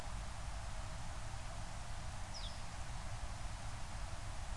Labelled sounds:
Ortolan Bunting (Emberiza hortulana)
- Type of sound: nocturnal flight call
- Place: Arrondissement de Paris (near Paris), Département de Paris, Île-de-France, France
- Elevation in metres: 90
- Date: 2023-08-28 02:30